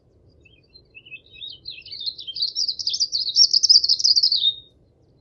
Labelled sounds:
Cape Grassbird (Sphenoeacus afer)
- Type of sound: song
- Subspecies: afer
- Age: adult
- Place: West Coast DC (near Yzerfontein), West Coast DC, Western Cape, South Africa
- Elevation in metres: 10
- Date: 2021-12-01 07:00
- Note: Loudness normalised & noise reduced in audacity